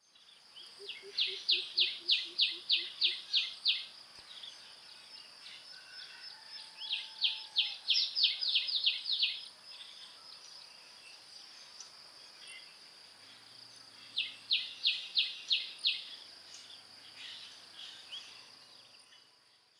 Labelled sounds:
Common Tailorbird (Orthotomus sutorius)
- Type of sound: song
- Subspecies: maculicollis
- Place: Nong Khamsen wetland, Vientiane Prefecture, Laos
- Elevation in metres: 170
- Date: 2024-04-28 08:00